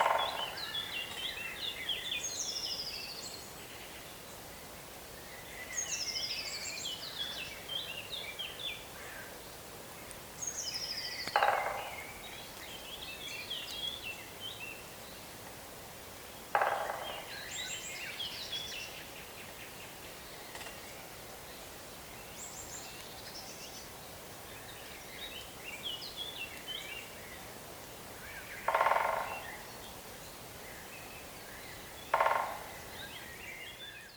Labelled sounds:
Great Spotted Woodpecker (Dendrocopos major)
- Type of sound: drumming